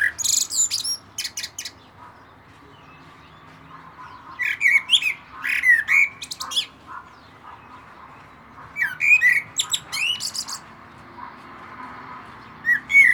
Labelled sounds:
Common Blackbird (Turdus merula)
- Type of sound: song